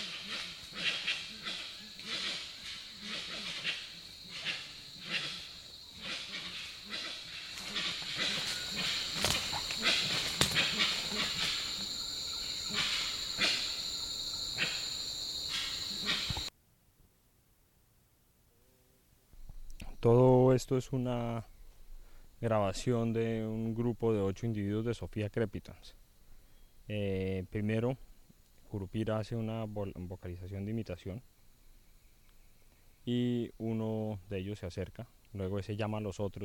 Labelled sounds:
Grey-winged Trumpeter (Psophia crepitans)